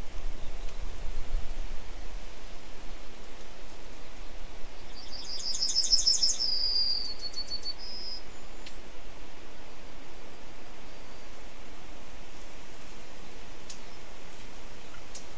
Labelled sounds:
Yellowhammer (Emberiza citrinella)
- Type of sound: song